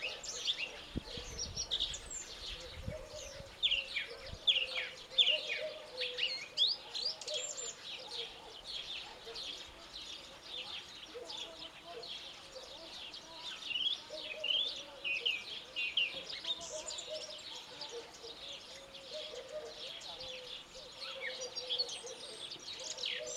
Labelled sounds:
Song Thrush (Turdus philomelos)
- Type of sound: song